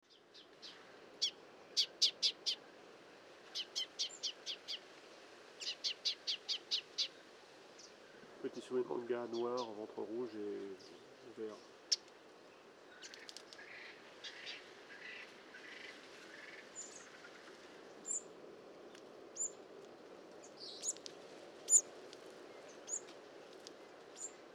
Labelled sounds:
Scarlet-chested Sunbird (Chalcomitra senegalensis)
- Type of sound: call
- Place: Fatick, Fatick, Senegal
- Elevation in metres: 0
- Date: 2007-01-31 09:00